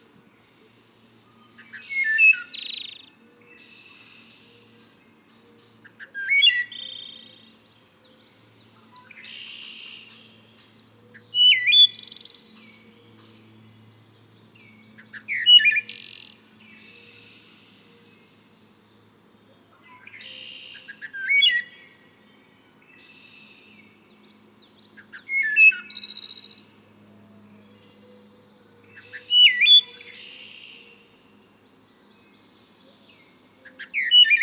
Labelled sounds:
Wood Thrush (Hylocichla mustelina)
- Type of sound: song
- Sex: male
- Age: adult
- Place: Cow Path Lane, Hollis, Hillsborough County, New Hampshire, United States
- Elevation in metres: 90
- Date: 2021-05-11 05:40